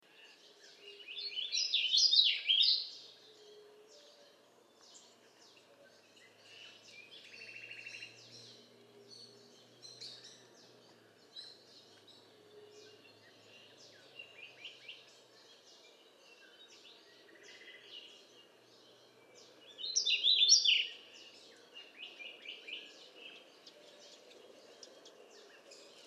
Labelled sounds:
Warbling Vireo (Vireo gilvus)
- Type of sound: call, song
- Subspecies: brewsteri
- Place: Reserva Ecológica Sierra de San Juan--La Noria, Nayarit, Mexico
- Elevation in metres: 1300
- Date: 2019-04-26 08:55
- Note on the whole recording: one in foreground early on, then others farther away, resuming with the closer bird; four faint tip notes after 1:04; interval shortened by 22 seconds at 1:49 for annotation while a vehicle went by; subspecies assumes that this is a local breeder, not a singing winterer or migrant